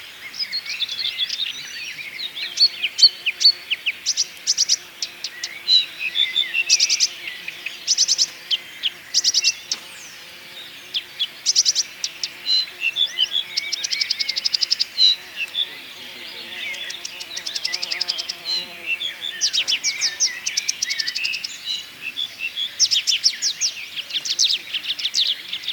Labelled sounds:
Blyth's Reed Warbler (Acrocephalus dumetorum)
- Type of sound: song